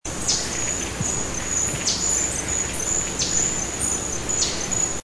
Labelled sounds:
Green Honeycreeper (Chlorophanes spiza)
- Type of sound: call
- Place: Sirinhaém, Sirinhaém, Pernambuco, Brazil
- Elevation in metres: 40
- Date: 2007-10-16 06:30